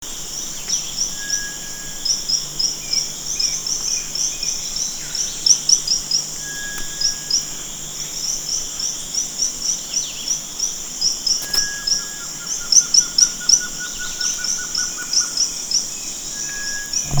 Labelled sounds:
Cinereous Tinamou (Crypturellus cinereus)
- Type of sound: call
- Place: Cujubim, Rondônia, Brazil
- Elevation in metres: 110
- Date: 2014-11-05 06:00
- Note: FCF1141 - Fonoteca Casa da Floresta